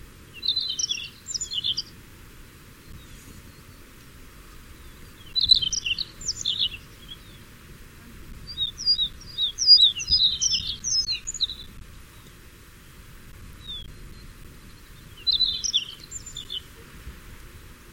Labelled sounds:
Chinese Rubythroat (Calliope tschebaiewi)
- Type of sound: song
- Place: Balang Shan Pass, Sichuan, China
- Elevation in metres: 4500
- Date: 2015-06-05 11:00